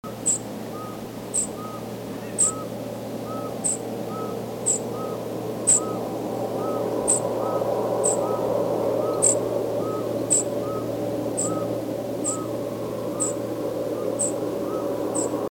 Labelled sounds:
Three-striped Hemispingus (Microspingus trifasciatus)
- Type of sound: song
- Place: El Cañadon, Cochabamba, Bolivia
- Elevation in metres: 3200
- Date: 1999-08-20
- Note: Bird was perched on top of a bush while calling. Early morning